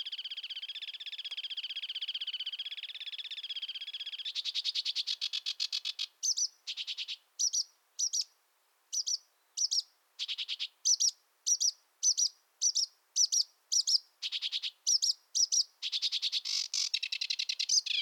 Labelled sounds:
Sedge Warbler (Acrocephalus schoenobaenus)
- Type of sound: song